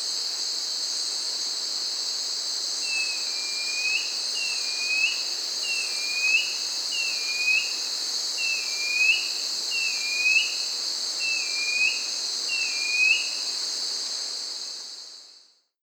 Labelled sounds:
Cinereous Mourner (Laniocera hypopyrra)
- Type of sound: song